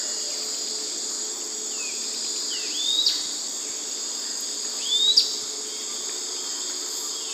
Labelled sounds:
Zimmer's Flatbill (Tolmomyias assimilis)
- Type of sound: call
- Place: Sani Lodge, Sucumbíos, Ecuador
- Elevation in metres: 240
- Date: 2019-05-25 09:00